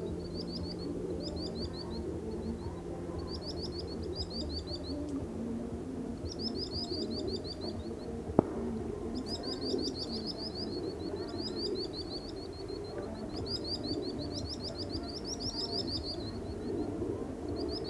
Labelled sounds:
Common Sandpiper (Actitis hypoleucos)
- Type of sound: call